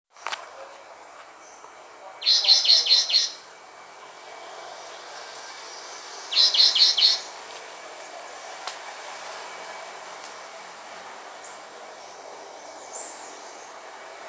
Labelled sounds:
San Andres Vireo (Vireo caribaeus)
- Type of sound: call, song
- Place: San Luis, San Andrés, San Andrés y Providencia, Colombia
- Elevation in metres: 10
- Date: 2022-09-24 07:05